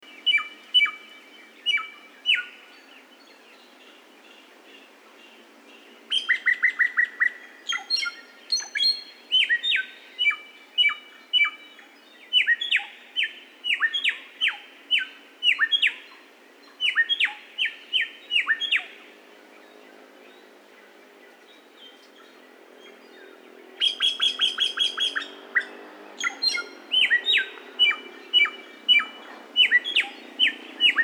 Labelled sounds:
Bare-throated Whistler (Pachycephala nudigula)
- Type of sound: song
- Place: South of Ruteng, Flores, Indonesia
- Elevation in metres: 1800
- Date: 2012-08-14 08:40
- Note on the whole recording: In good condition forest, where very vocal early but quiet later in the day. Same individual as XC121495